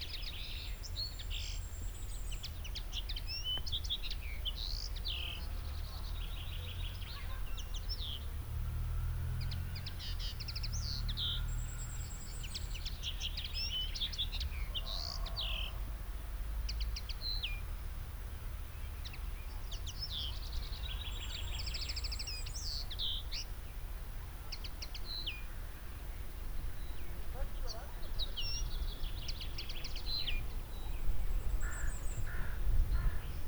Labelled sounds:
Common Linnet (Linaria cannabina)
- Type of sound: song